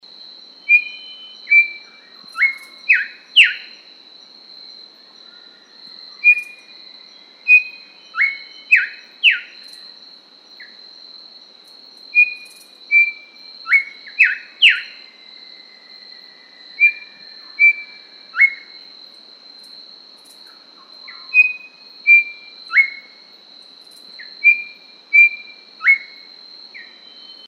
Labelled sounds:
Grey Whistler (Pachycephala simplex)
- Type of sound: song
- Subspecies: brunnescens
- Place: Varirata National Park, National Capital District, Papua New Guinea
- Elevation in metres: 750
- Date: 2007-07-01 06:33